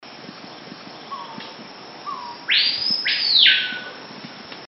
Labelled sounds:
Screaming Piha (Lipaugus vociferans)
- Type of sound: song
- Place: La Sonora-Piamonte, Cauca, Colombia
- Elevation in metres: 440
- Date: 2019-10-18 10:00